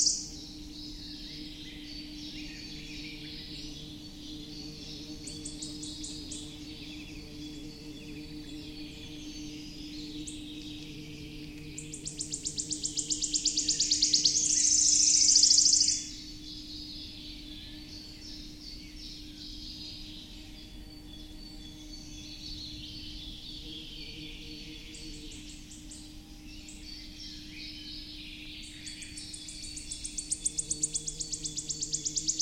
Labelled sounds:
Wood Warbler (Phylloscopus sibilatrix)
- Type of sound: song